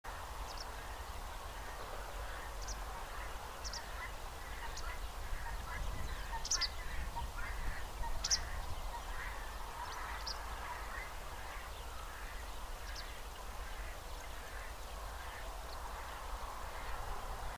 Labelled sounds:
White Wagtail (Motacilla alba)
- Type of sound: flight call
- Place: espartinas, sevilla, andalucía, Spain
- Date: 2017-01-20